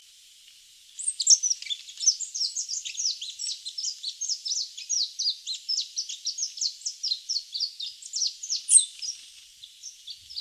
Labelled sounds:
Moustached Flowerpiercer (Diglossa mystacalis)
- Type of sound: song
- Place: Bosque Unchog, Huánuco, Peru
- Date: 2008-07-28 09:00
- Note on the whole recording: ID certainty 100%. (Archiv. tape 533 side A track 15 seq. A)